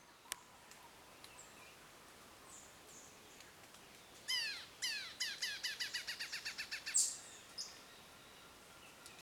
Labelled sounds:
Grey-hooded Flycatcher (Mionectes rufiventris)
- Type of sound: song
- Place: Fazenda Estiva - Dom Joaquim, Minas Gerais, Brazil
- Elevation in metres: 650
- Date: 2013-08-26 17:00
- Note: Recorded on a Atlantic Forest fragment (Fazenda Estiva)